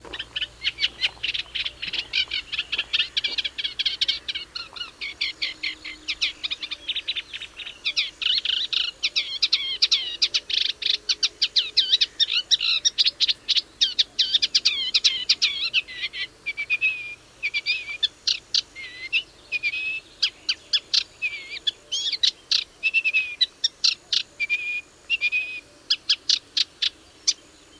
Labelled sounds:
Eurasian Reed Warbler (Acrocephalus scirpaceus)
- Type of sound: song
- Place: Moirans, France
- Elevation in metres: 185
- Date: 2004-06-15 09:00